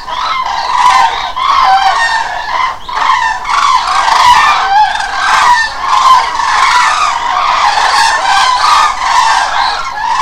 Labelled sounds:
Common Crane (Grus grus)